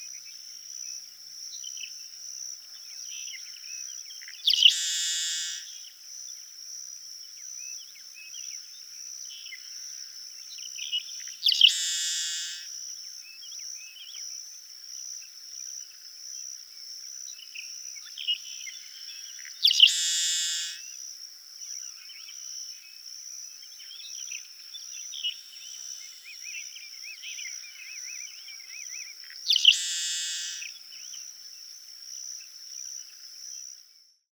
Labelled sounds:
Seaside Sparrow (Ammospiza maritima)
- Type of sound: song